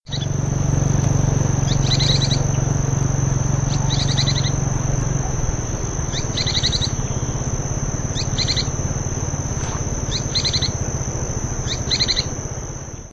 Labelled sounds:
Spix's Spinetail (Synallaxis spixi)
- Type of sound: song
- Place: Aguas Dulces, Rocha, Uruguay
- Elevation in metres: 10